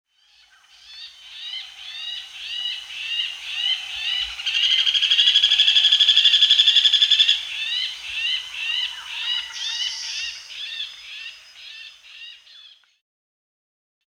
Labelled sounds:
Buff-necked Woodpecker (Meiglyptes tukki)
- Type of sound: call
- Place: Danum Valley, Sabah, Borneo, Malaysia
- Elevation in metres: 240